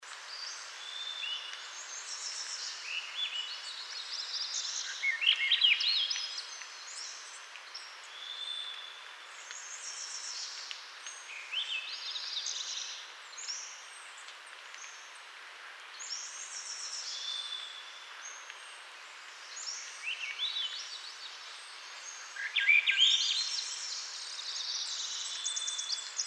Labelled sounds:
Swainson's Thrush (Catharus ustulatus)
- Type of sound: call, song
- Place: 10 km N of Stewart, British Columbia, Canada
- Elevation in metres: 80
- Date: 2014-06-24 06:07
- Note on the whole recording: Individual No 6 recorded here, 2nd recording of it; this may be a hybrid zone, more toward the swainsoni end, but some signs of ustulatus in this area; "somewhat russet-backed, but not very bright"; probably in a hybrid zone, though this bird sounds closer in call to swainsoni than ustulatus; counter-singing to another bird across the road